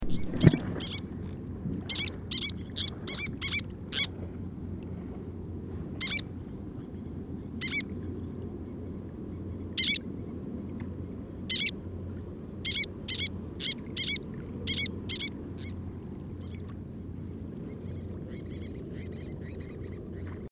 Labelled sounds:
Saunders's Tern (Sternula saundersi)
- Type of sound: flight call
- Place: Jazan-shoreline south of Heritage Village, Saudi Arabia
- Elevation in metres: 0
- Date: 2022-08-20 09:30